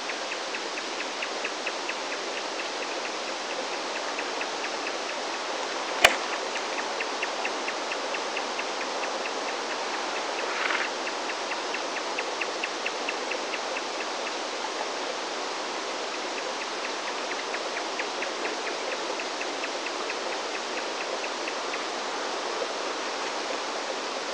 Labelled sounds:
Marsh Tapaculo (Scytalopus iraiensis)
- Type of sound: song